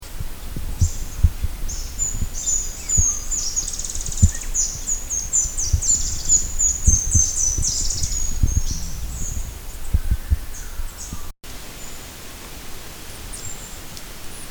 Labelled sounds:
Red-winged Fairywren (Malurus elegans)
- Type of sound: call, song
- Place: Crowea, Shire of Manjimup, Western Australia, Australia
- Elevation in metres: 170
- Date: 2017-04-15 07:00
- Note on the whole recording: Contact calls of a small group moving through bracken fern. Edited to remove some background calls including Inland Thornbill